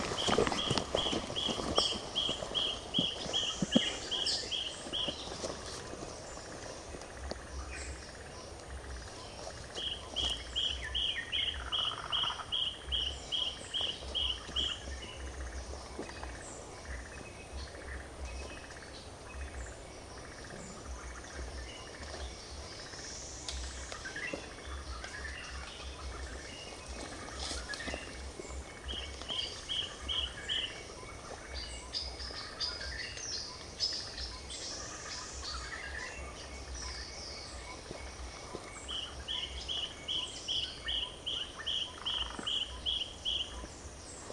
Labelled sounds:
Sharpe's Apalis (Apalis sharpii)
- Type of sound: call
- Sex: male
- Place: Atewa Forest, Ghana
- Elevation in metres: 800
- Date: 2017-04-17 08:00